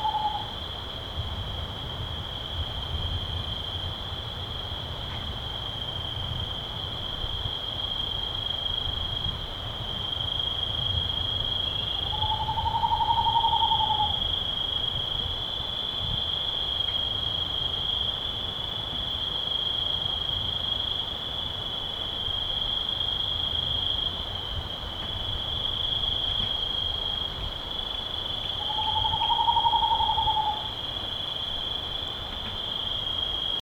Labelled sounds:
Santa Marta Screech Owl (Megascops gilesi)
- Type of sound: song